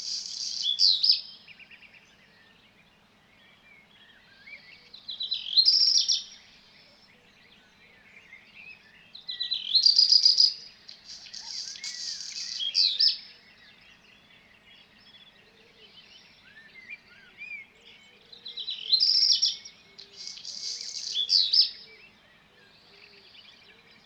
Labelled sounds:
Black Redstart (Phoenicurus ochruros)
- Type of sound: song